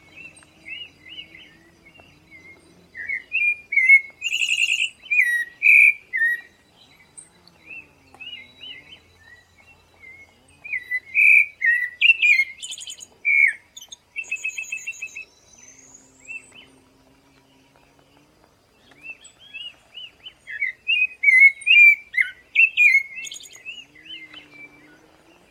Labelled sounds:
Rufous-bellied Thrush (Turdus rufiventris)
- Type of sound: song
- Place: Laurentino, Santa Catarina, Brazil
- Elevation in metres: 500
- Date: 2019-10-26 07:30